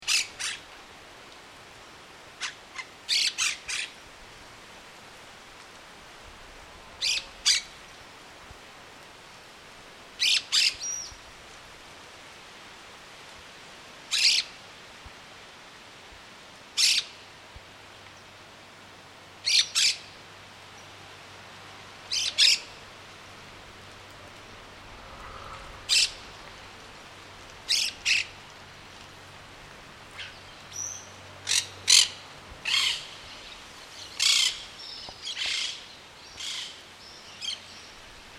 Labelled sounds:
Monk Parakeet (Myiopsitta monachus)
- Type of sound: call
- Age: adult
- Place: Santa Helena, Paraná, Brazil
- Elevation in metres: 220
- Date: 2020-05-21 09:17